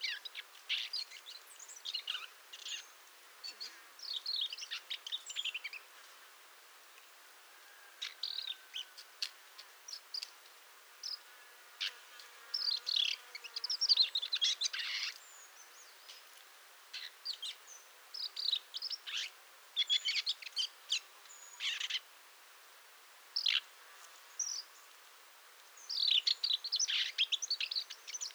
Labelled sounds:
House Wren (Troglodytes aedon)